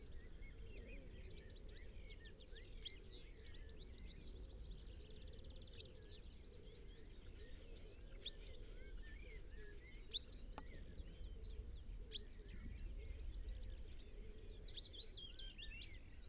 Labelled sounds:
Western Yellow Wagtail (Motacilla flava)
- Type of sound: call, flight call
- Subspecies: flavissima
- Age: adult
- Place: Ryedale District, (near Helperthorpe), North Yorkshire, England, United Kingdom
- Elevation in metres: 90
- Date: 2019-06-07 06:21